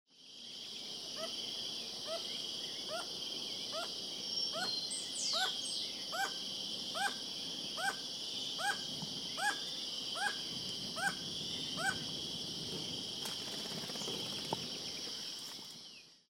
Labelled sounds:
Chestnut-tipped Toucanet (Aulacorhynchus derbianus)
- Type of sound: call
- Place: Zumba, Zamora Chinchipe, Ecuador
- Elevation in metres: 1200
- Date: 2017-10-04 07:00